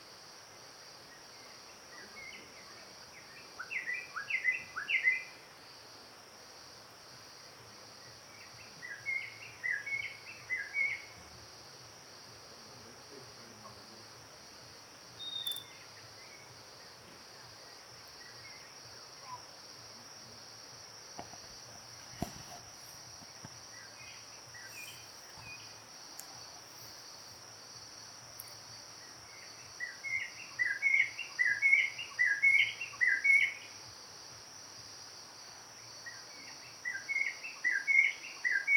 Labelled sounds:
Rüppell's Robin-Chat (Cossypha semirufa)
- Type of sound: song